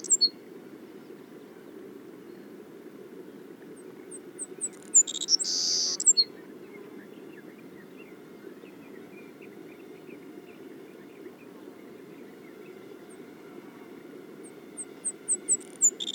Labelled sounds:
Savannah Sparrow (Passerculus sandwichensis)
- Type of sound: song